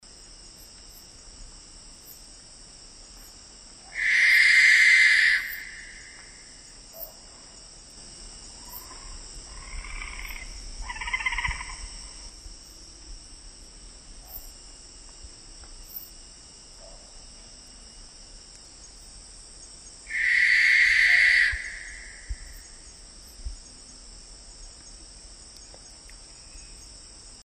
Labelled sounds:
Moluccan Masked Owl (Tyto sororcula)
- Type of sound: call
- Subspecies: cayelii
- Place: Bara Village, Buru, Moluccas, Indonesia
- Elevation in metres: 5
- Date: 2009-11-04 05:02